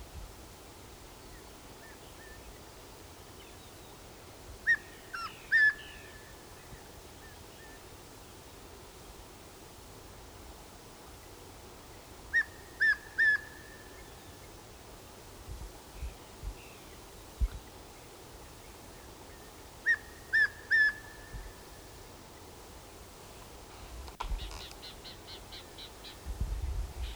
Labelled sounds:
Tawny Antpitta (Grallaria quitensis)
- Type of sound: song